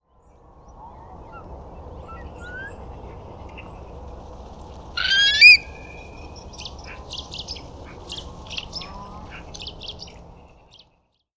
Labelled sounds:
Eurasian Curlew (Numenius arquata)
- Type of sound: call
- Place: Corigliano Calabro, Province of Cosenza, Calabria, Italy
- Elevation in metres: 0
- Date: 2022-02-11 08:41
- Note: A Marsh Harrier flew over a group of Curlew